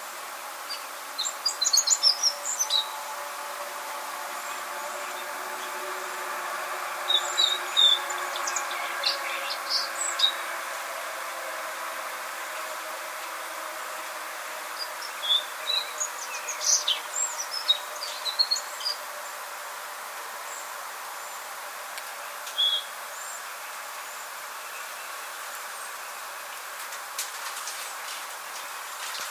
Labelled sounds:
Song Sparrow (Melospiza melodia)
- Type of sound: song